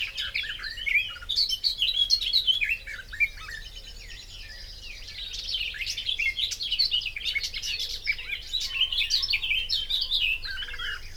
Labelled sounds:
Garden Warbler (Sylvia borin)
- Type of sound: song
- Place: Ryedale District (near West Lutton), North Yorkshire, England, United Kingdom
- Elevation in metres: 100
- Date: 2018-05-07 05:00